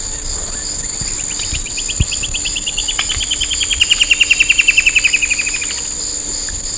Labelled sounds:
Straight-billed Woodcreeper (Dendroplex picus)
- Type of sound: song
- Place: Noel Kempff Mercado National Park, Flor de Oro, Bolivia
- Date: 2002-12-07 17:00